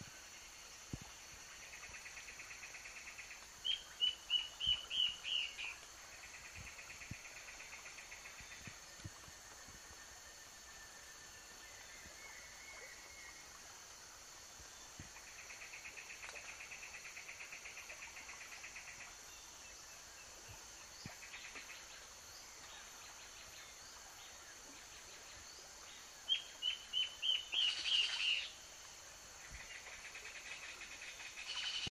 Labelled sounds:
Peruvian Warbling Antbird (Hypocnemis peruviana)